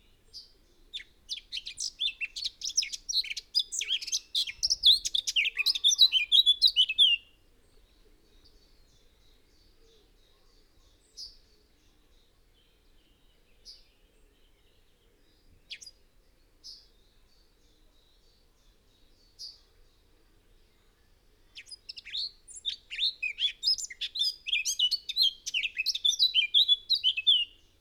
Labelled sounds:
Eurasian Blackcap (Sylvia atricapilla)
- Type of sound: song